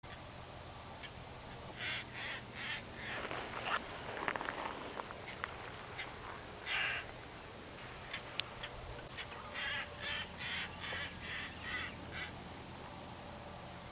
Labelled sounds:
European Roller (Coracias garrulus)
- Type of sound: flight call
- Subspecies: semenowi
- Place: Shieli District, Kyzylorda Province, Kazakhstan
- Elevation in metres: 140
- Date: 2014-05-02 07:00